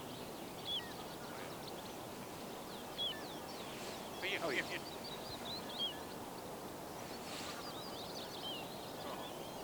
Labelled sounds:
Little Ringed Plover (Charadrius dubius)
- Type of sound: call
- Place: Leusden, Leusden, Utrecht, Netherlands
- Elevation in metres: 10
- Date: 2020-04-10 09:05